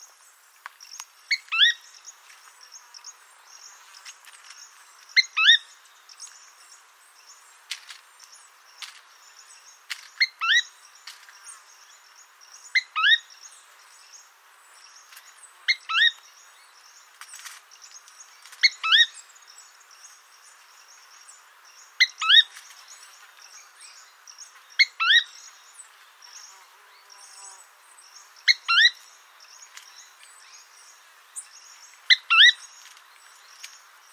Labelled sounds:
Rufous Spinetail (Synallaxis unirufa)
- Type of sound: song
- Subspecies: munoztebari
- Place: Cesar, Manaure, Serranía del Perijá, arriba de El Cinco, Colombia
- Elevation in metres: 2875
- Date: 2016-12-14 08:30